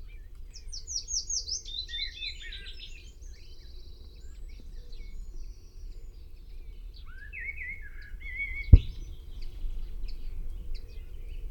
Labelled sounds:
Willow Warbler (Phylloscopus trochilus)
- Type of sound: song